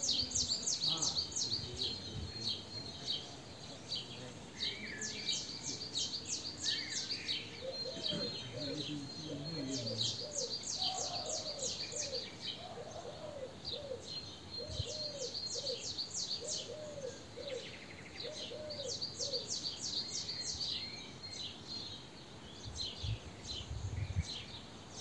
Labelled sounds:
Coal Tit (Periparus ater)
- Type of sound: song